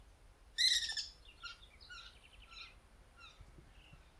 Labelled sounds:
Guira Cuckoo (Guira guira)
- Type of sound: flight call
- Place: Colón, Departamento Colón, Entre Ríos, Argentina
- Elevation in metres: 10
- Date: 2021-01-10 11:30